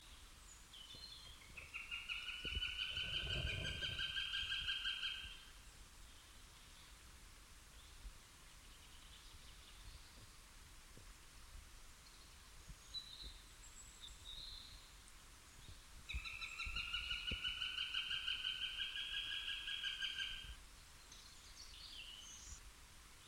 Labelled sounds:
Northern Goshawk (Accipiter gentilis)
- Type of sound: call
- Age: adult
- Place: Arrondissement de Poitiers (near Chauvigny), Vienne, Nouvelle-Aquitaine, France
- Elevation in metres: 140
- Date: 2007-07-08 14:30